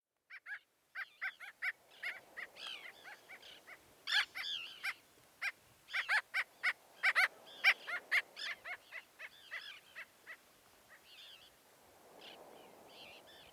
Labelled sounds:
Bridled Tern (Onychoprion anaethetus)
- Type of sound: flight call
- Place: Abu Dhabi, United Arab Emirates
- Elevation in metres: 0
- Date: 2019-05-03 10:00
- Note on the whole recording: Typical low, slightly 'yelping' calls from several pairs of recently arrived birds back on breeding islands. Occasionally making low passes over observer but mainly keeping more distance. Also White-cheeked Terns calling at distance, and sometimes closer (eg at 1:04 and from 1:39). High pass filter at 1000Hz / 12db applied to reduce wind hum